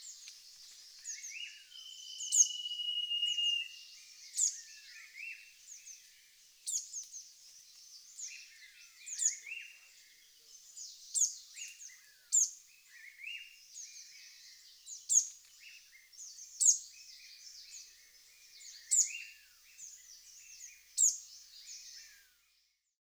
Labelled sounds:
Yellow-bellied Flowerpecker (Dicaeum melanozanthum)
- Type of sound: call